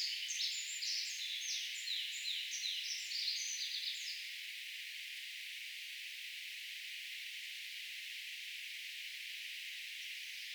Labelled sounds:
Olive-backed Pipit (Anthus hodgsoni)
- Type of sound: song